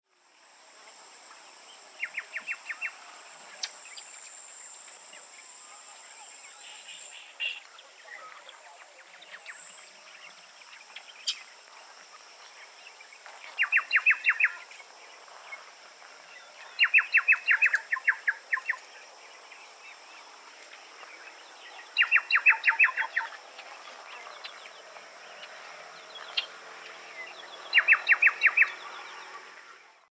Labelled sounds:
Papyrus Gonolek (Laniarius mufumbiri)
- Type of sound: song
- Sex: male
- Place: Queen Elizabeth National Park, Bushenyi, Western Region, Uganda
- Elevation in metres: 950
- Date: 2015-03-03 06:34
- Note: One individual featured in XC252160. Habitat: papyrus swamp